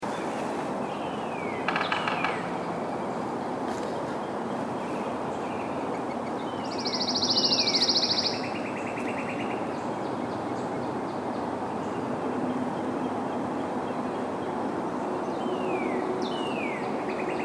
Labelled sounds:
Pine Warbler (Setophaga pinus)
- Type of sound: song
- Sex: male
- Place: Dryden (near Ithaca), Tompkins County, New York, United States
- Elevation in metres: 320
- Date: 2021-04-07 07:30
- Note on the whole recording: There is a traffic noise from Route 13